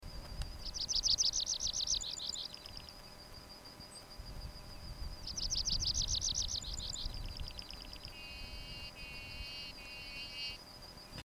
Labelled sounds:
Ochre-breasted Pipit (Anthus nattereri)
- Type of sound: song
- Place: Serra de Carrancas, Carrancas, Minas Gerais, Brazil
- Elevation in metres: 1300
- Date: 2013-10-23 06:01